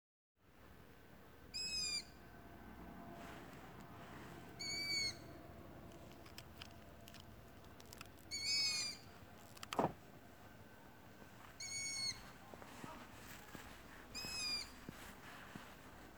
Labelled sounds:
Long-eared Owl (Asio otus)
- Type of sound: begging call
- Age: juvenile
- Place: Castrovillari, Provincia di Cosenza, Calabria, Italy
- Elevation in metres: 340
- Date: 2017-04-11 23:30
- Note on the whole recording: Strada provinciale. Ambiente sub urbano